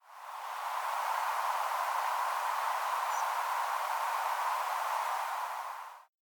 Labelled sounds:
Spotted Flycatcher (Muscicapa striata)
- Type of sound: nocturnal flight call
- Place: Stockholm, Stockholm Municipality, Stockholms län, Sweden
- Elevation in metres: 40
- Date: 2020-05-23 01:30